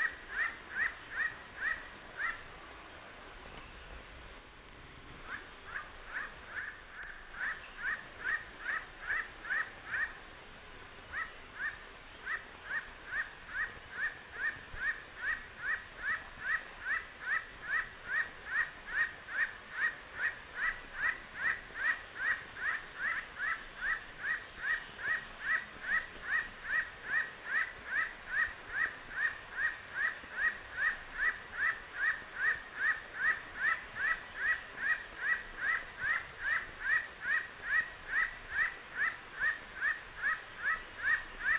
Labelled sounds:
Groove-billed Toucanet (Aulacorhynchus sulcatus)
- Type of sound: call